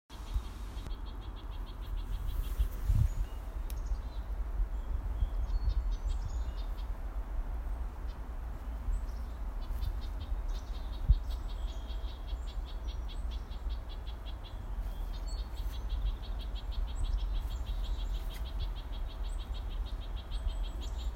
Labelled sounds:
Red-breasted Nuthatch (Sitta canadensis)
- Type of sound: song
- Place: Sandwich (near Mashpee), Barnstable County, Massachusetts, United States
- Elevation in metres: 10
- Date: 2018-03-30 11:00
- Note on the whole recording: Weather 54 degrees, misty, southwest winds about 12 mph. Habitat: Alongside the Mashpee River. Water, reeds, marsh, and thickets all nearby. The recording was from my iPhone and is unedited. I think it may be a Swamp Sparrow or a Northern Flicker, but I am speculating. I would greatly appreciate help identifying this bird